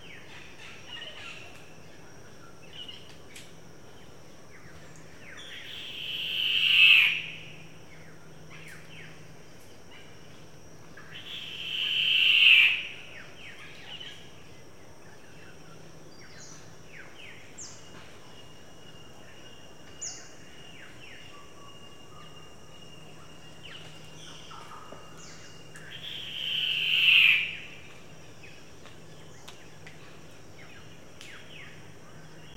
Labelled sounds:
Shining Flycatcher (Myiagra alecto)
- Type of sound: call